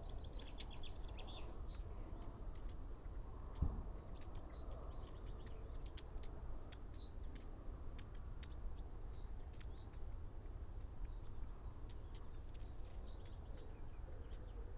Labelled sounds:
Long-tailed Tit (Aegithalos caudatus)
- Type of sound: call